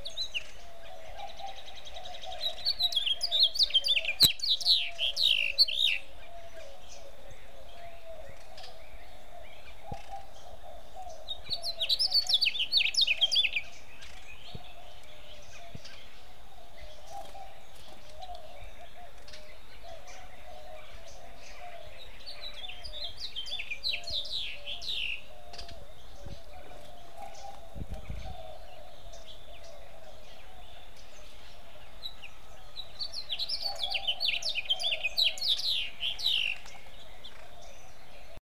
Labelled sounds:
House Finch (Haemorhous mexicanus)
- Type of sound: song